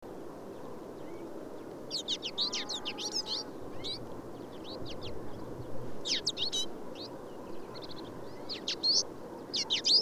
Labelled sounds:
Twite (Linaria flavirostris)
- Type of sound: song
- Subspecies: brevirostris
- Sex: male
- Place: Stepantsminda, Mtskheta-Mtianeti, Georgia
- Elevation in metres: 1800
- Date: 2009-05-28 11:00